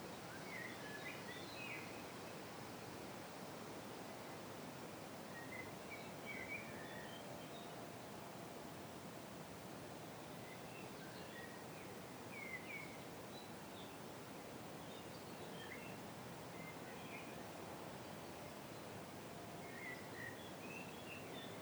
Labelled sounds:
Common Blackbird (Turdus merula)
- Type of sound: song